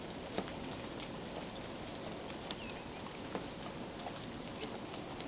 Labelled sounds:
Common Redshank (Tringa totanus)
- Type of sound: nocturnal flight call
- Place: Moeskroen, Henegouwen, Waals Gewest, Belgium
- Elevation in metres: 30
- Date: 2020-05-04 01:40